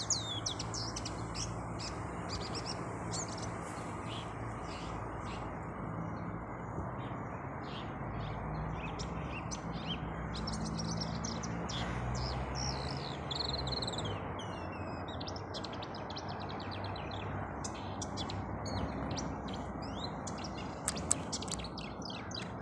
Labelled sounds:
Marsh Warbler (Acrocephalus palustris)
- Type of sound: song